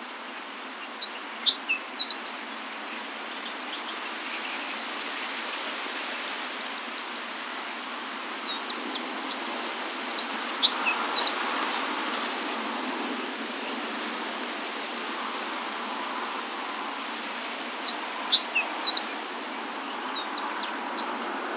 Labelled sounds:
Japanese Reed Bunting (Emberiza yessoensis)
- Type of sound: song